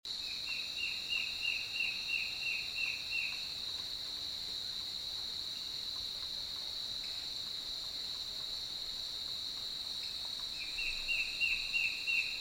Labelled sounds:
Black-headed Antbird (Percnostola rufifrons)
- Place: PNN Chiribiquete, río Mesay Puerto abeja, Colombia
- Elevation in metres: 350
- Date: 1999-01-06